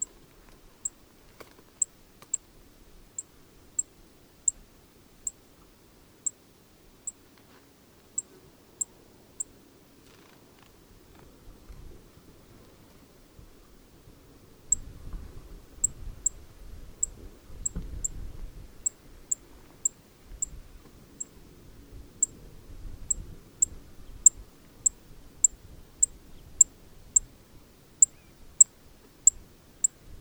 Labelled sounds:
Black-throated Sparrow (Amphispiza bilineata)